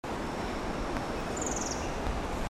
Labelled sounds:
Mountain Peltops (Peltops montanus)
- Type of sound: call
- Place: Ok Tedi Mine high, Tabubil, Western Province, Papua New Guinea
- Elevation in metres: 1830
- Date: 1996-08-07 10:00
- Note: Reference: NG2: 1:03:09-1:03:20